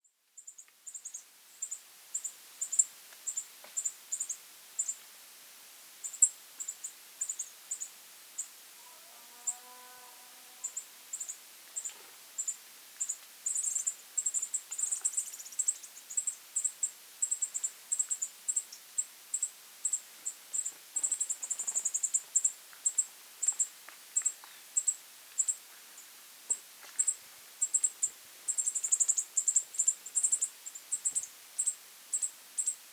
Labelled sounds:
Orange-crowned Warbler (Leiothlypis celata)
- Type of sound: call
- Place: Homer, Kenai Peninsula Borough, Alaska, United States
- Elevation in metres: 460
- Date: 2023-07-29 10:00